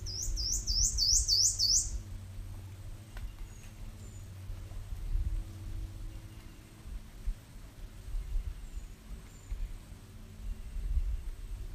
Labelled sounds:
Prothonotary Warbler (Protonotaria citrea)